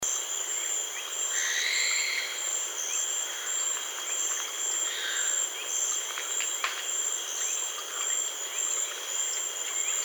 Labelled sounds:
Double-banded Pygmy Tyrant (Lophotriccus vitiosus)
- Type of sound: song
- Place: São Gabriel da Cachoeira, Amazonas, Brazil
- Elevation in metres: 70
- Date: 2004-08-09 16:45
- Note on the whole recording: campinarana